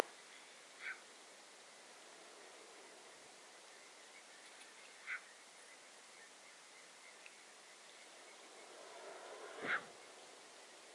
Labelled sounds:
Short-eared Owl (Asio flammeus)
- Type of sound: flight call
- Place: Lawki Swamp, Biebrza NP, Gm. Trzcianne, moniecki, podlaskie, Poland
- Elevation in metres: 100
- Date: 2020-05-19 21:45